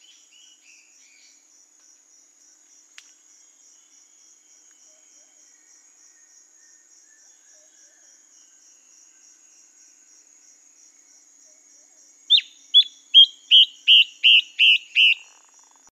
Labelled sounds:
Yellow-browed Antbird (Hypocnemis hypoxantha)
- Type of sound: song